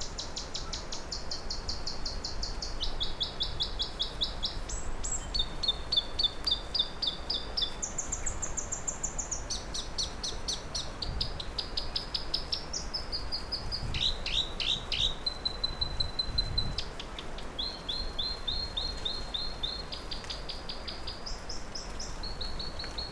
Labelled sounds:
South Island Robin (Petroica australis)
- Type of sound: song